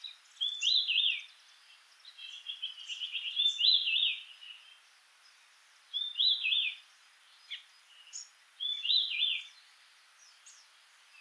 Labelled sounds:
Rusty-capped Fulvetta (Schoeniparus dubius)
- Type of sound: song